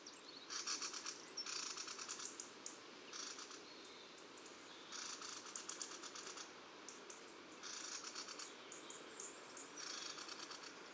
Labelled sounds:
Mistle Thrush (Turdus viscivorus)
- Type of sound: alarm call
- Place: Carneville, Manche, Normandie, France
- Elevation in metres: 80
- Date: 2020-11-07 09:00